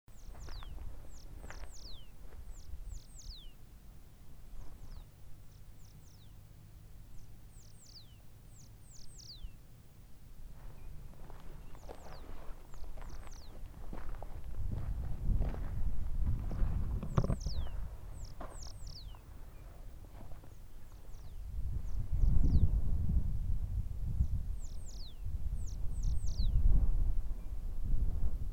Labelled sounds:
Band-tailed Sierra Finch (Porphyrospiza alaudina)
- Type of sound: Song
- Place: Rio Seco, Yavi, Jujuy, Argentina
- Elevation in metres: 3500
- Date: 2012-02-14 12:00